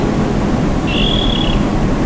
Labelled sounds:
Water Rail (Rallus aquaticus)
- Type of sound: flight call
- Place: Amersfoort, Amersfoort, Utrecht, Netherlands
- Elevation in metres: 10
- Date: 2019-06-03 00:25